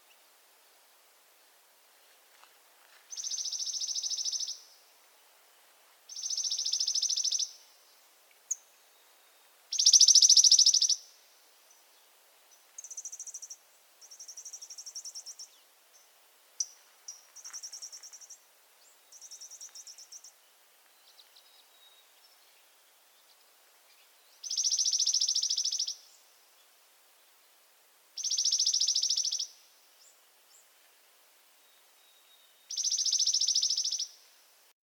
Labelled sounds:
Dark-eyed Junco (Junco hyemalis)